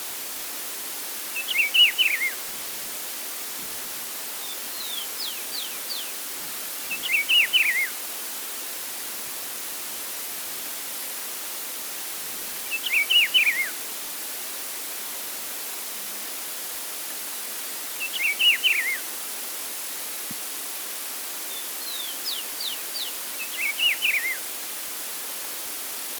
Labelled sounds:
Rufous-browed Peppershrike (Cyclarhis gujanensis)
- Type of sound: song